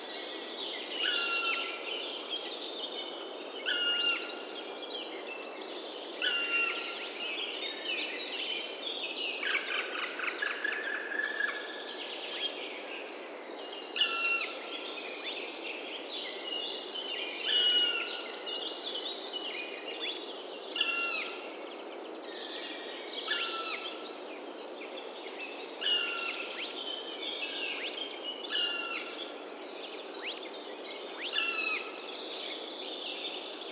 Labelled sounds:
Black Woodpecker (Dryocopus martius)
- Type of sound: call